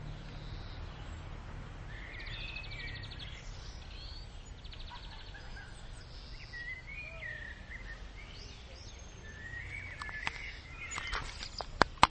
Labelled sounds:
European Greenfinch (Chloris chloris)
- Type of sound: song
- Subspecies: chloris
- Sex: male
- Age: adult
- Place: Gmina Kęty (near Kęty), Powiat oświęcimski, Małopolskie, Poland
- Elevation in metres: 280
- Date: 2021-05-27 20:00